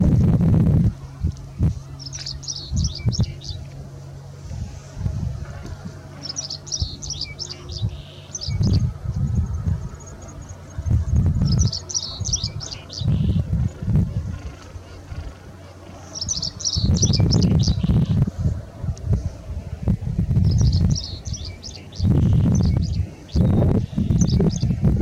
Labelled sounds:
South Georgia Pipit (Anthus antarcticus)
- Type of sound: call, flight call, song
- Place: Prion Island, Argentina
- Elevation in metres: 20
- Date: 2017-10-20 15:00